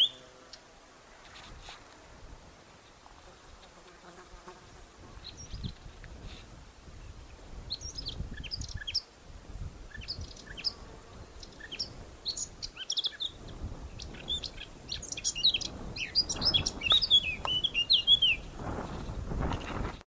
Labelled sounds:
Eurasian Blackcap (Sylvia atricapilla)
- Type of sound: song